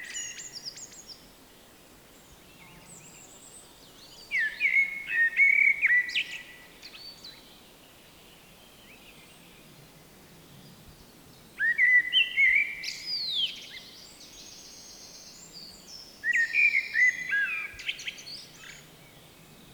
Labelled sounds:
Common Blackbird (Turdus merula)
- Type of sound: song